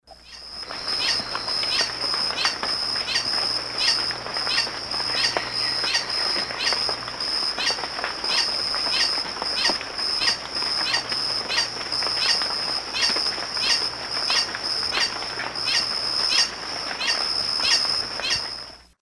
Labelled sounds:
Green Hermit (Phaethornis guy)
- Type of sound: song, song at lek
- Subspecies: apicalis
- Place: Napo: Guagua Sumaco, Ecuador
- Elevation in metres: 1135